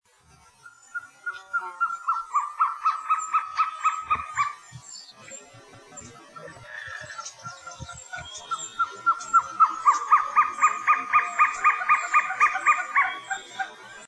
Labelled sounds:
Blue-crowned Trogon (Trogon curucui)
- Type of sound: call, song
- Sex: female, male
- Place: Río Arazayal, Orán, Salta -22.40, -64.25, Bolivia
- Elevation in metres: 600
- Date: 1998-07-19 07:00
- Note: Vocalizations and duets of a pair near a hole (not of woodepeckers)